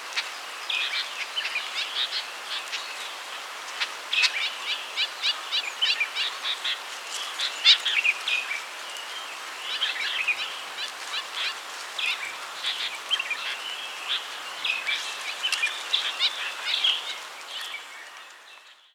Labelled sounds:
Ashy Woodswallow (Artamus fuscus)